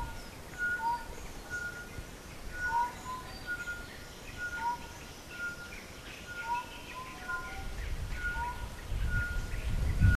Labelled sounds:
Tropical Boubou (Laniarius major)